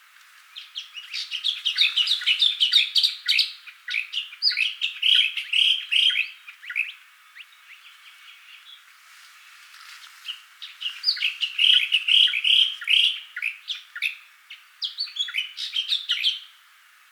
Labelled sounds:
Bronzed Drongo (Dicrurus aeneus)
- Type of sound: song
- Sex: male
- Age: adult
- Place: Tinsukia (near Digboi), Upper Assam Division, Assam, India
- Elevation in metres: 190
- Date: 2024-02-10 07:00